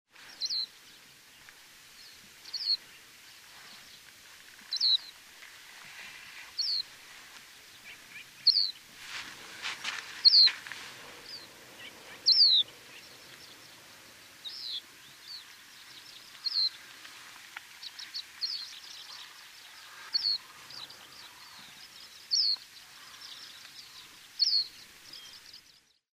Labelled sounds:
Red-capped Lark (Calandrella cinerea)
- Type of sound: call
- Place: Memel area, Free State, South Africa
- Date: 2014-10-25 08:00